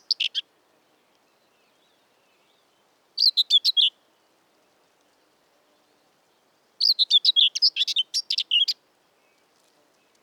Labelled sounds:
Common Whitethroat (Curruca communis)
- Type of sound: song